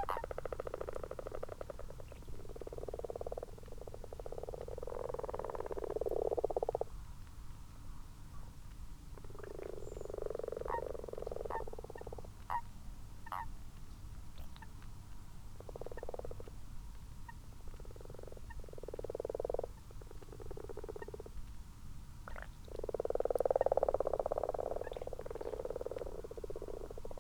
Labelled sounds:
Common Frog (Rana temporaria)
- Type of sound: advertisement call